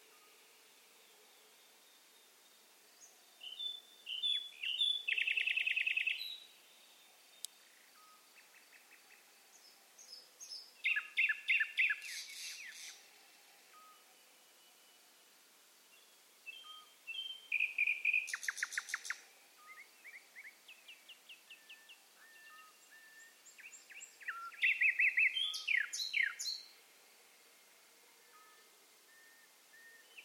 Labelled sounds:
Common Nightingale (Luscinia megarhynchos)
- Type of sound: song